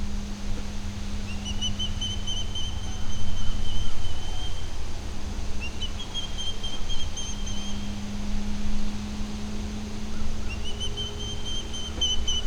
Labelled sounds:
Western Osprey (Pandion haliaetus)
- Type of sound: call